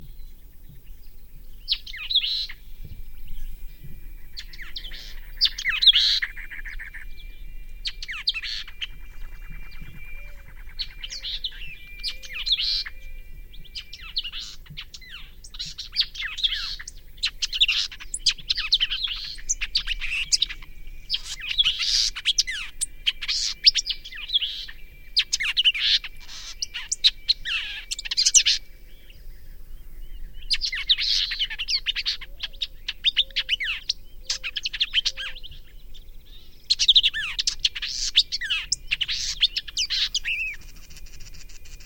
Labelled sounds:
White-eyed Vireo (Vireo griseus)
- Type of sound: song
- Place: General Bravo, Nuevo León, Mexico
- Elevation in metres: 260
- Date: 2017-07-17 10:30